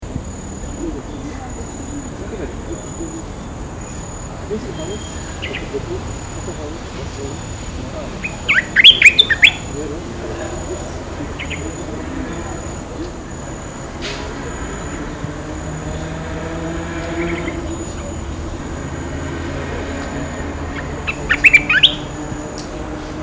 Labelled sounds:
Olive-winged Bulbul (Pycnonotus plumosus)
- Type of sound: song
- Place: Dairy Farm Nature Park, Singapore
- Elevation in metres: 50
- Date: 2016-11-13 09:00